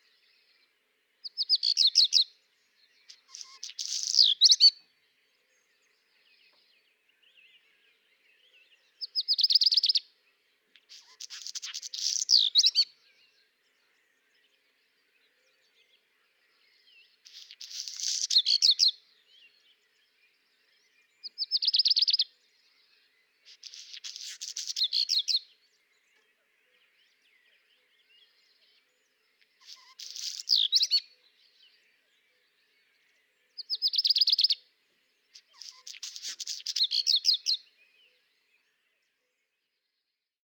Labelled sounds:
Black Redstart (Phoenicurus ochruros)
- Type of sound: song